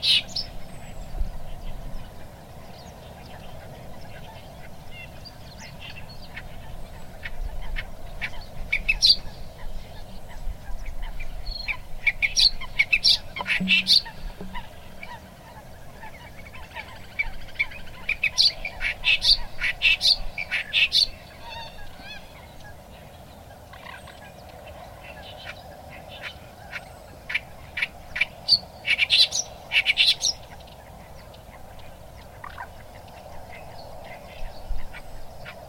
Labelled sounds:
Great Reed Warbler (Acrocephalus arundinaceus)
- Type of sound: call